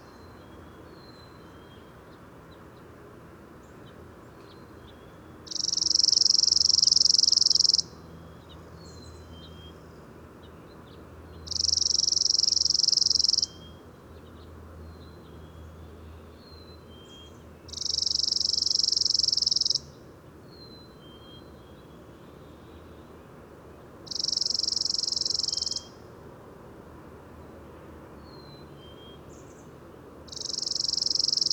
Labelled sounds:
Chipping Sparrow (Spizella passerina)
- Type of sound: song